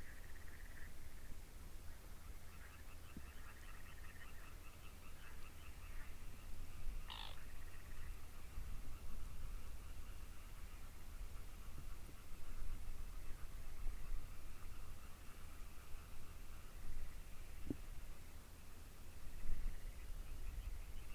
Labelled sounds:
Baillon's Crake (Zapornia pusilla)
- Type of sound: call